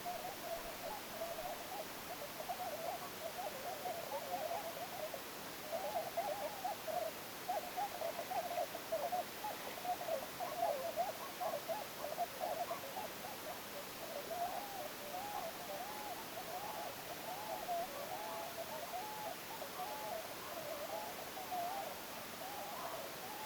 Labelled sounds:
Tundra Swan (Cygnus columbianus)
- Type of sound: song
- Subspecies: bewickii
- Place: Radonvilliers, Aube, Grand Est, France
- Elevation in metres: 140
- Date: 2022-01-01 00:30